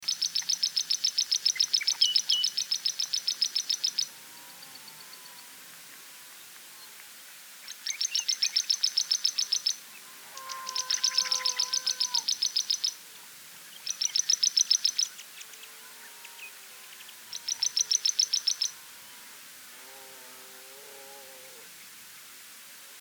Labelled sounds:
Black-chested Prinia (Prinia flavicans)
- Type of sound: song
- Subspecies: flavicans
- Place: Faan Meintjes Nature Reserve (near Klerksdorp), Southern DC, North West, South Africa
- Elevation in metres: 1400
- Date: 2019-10-28 06:44